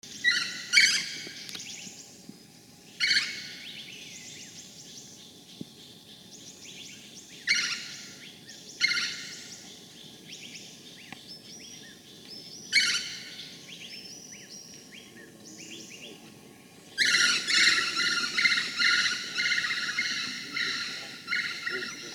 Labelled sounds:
Great Slaty Woodpecker (Mulleripicus pulverulentus)
- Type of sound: call
- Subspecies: pulverulentus
- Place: Puerto Princesa, Palawan, MIMAROPA, Philippines
- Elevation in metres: 90
- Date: 2015-03-18 08:00
- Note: Three birds calling from high in a tree then continuing to call as they fly away